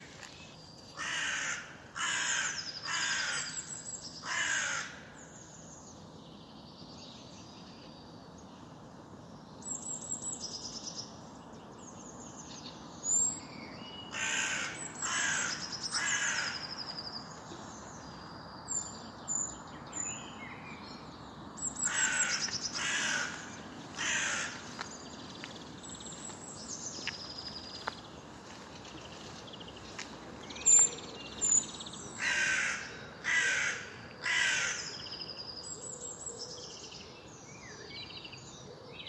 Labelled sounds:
Hooded Crow (Corvus cornix)
- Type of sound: alarm call
- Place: Vasaparken, Stockholm (near Stockholm), Stockholm Municipality, Stockholms län, Sweden
- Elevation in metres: 30
- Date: 2021-05-20 05:30